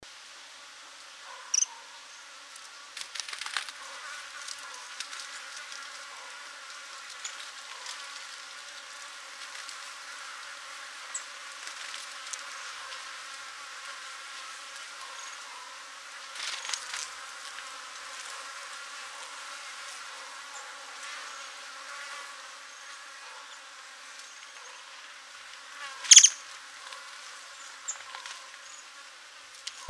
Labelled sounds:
Rufous Sibia (Heterophasia capistrata)
- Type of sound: alarm call, call
- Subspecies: bayleyi
- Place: Royal Botanical Garden, Thimphu, Bhutan
- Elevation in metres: 2400
- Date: 2019-11-03 08:36